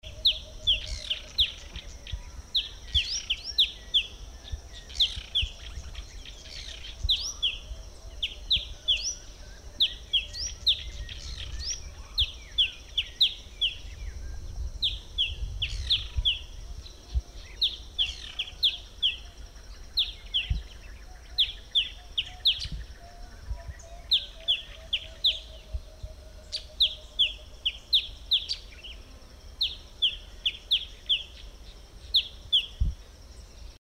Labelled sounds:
Scarlet-chested Sunbird (Chalcomitra senegalensis)
- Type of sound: song
- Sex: male
- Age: adult
- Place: Santa Ambuleia, Angola
- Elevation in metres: 130
- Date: 2019-10-27 06:30